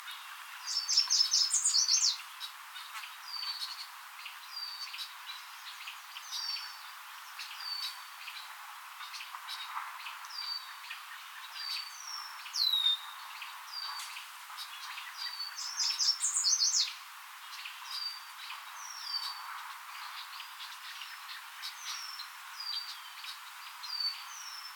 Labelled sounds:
Chestnut-sided Warbler (Setophaga pensylvanica)
- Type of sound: song
- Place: Big Brook Park (near Marlboro), Monmouth County, New Jersey, United States
- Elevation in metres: 50
- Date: 2022-06-17 09:00